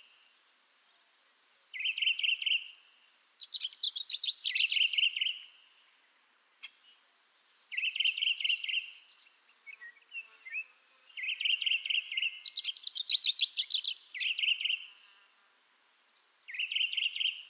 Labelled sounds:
Crissal Thrasher (Toxostoma crissale)
- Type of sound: call